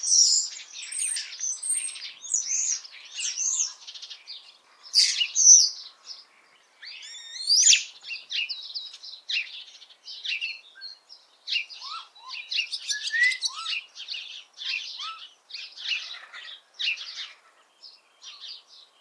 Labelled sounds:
Common Starling (Sturnus vulgaris)